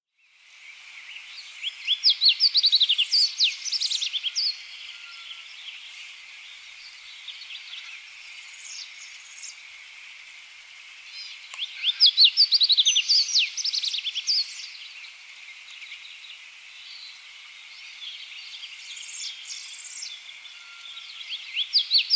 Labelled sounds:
Black-lored Yellowthroat (Geothlypis auricularis)
- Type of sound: song
- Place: San Marcos area, Cajamarca, Peru
- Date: 2008-01-10 07:00
- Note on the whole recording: ID certainty 100%. (Archiv. tape 528 side A track 62 seq. A)